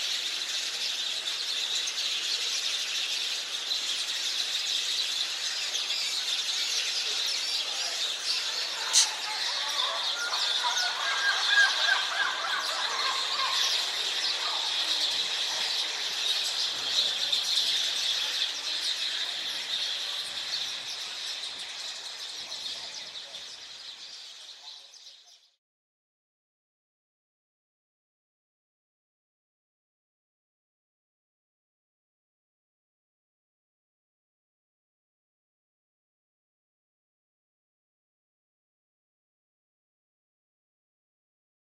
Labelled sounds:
House Sparrow (Passer domesticus)